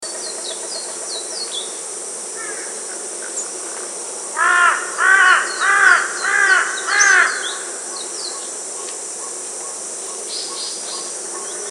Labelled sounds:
Large-billed Crow (Corvus macrorhynchos)
- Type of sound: call
- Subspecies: connectens
- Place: Ishigaki, Okinawa Prefecture, Japan
- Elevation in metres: 90
- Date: 2013-06-12 09:26
- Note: The Large-billed Crows on Ishigaki are supposedly different to others treated within subsp connectens, though the differences, if any, appear to be minor (or at least not obvious)